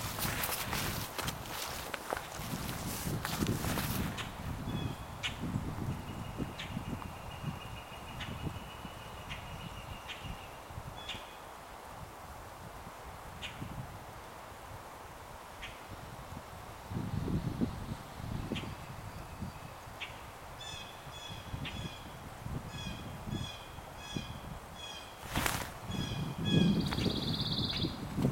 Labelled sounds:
Pine Warbler (Setophaga pinus)
- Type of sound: song